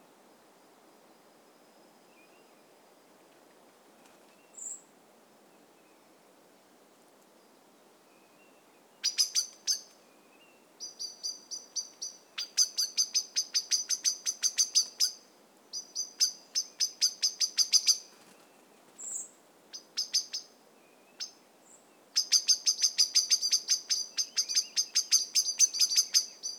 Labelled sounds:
Common Blackbird (Turdus merula)